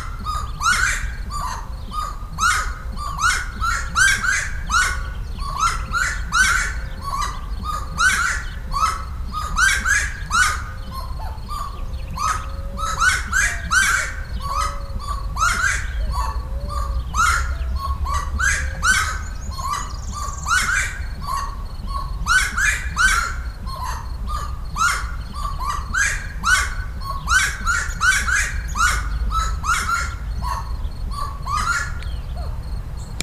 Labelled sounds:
Slaty-breasted Wood Rail (Aramides saracura)
- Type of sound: duet